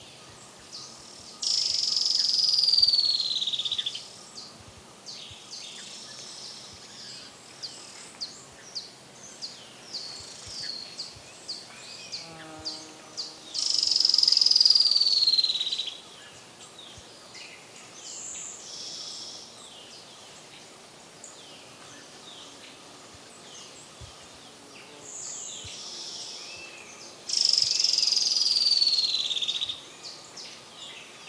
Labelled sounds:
White-striped Woodcreeper (Lepidocolaptes leucogaster)
- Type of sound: song
- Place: Floripondio road, Volcan de Nieve, Jalisco, Mexico
- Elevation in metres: 2400
- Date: 2002-03-25 06:45
- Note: ID certainty 100%. (Archiv. tape 141 side A track 22 seq. A)